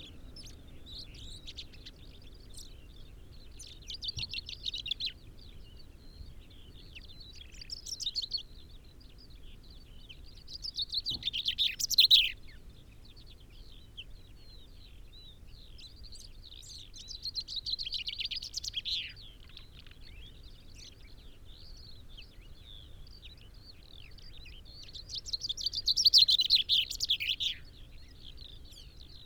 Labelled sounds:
Common Chaffinch (Fringilla coelebs)